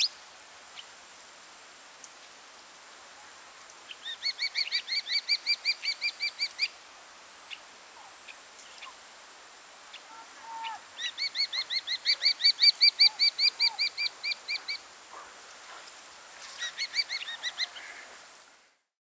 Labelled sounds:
Scrub Honeyeater (Microptilotis albonotatus)
- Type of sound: song